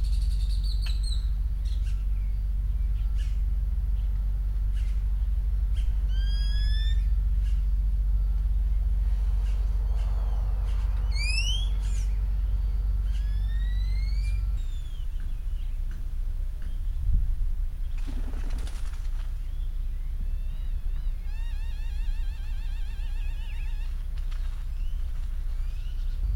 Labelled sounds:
Great-tailed Grackle (Quiscalus mexicanus)